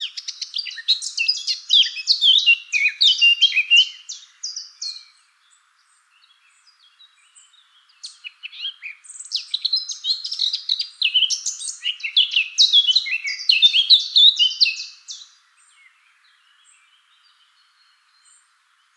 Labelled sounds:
Eurasian Blackcap (Sylvia atricapilla)
- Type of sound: song
- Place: Siebentischwald, Augsburg, Bavarian Swabia, Bavaria, Germany
- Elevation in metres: 500
- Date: 2011-07-06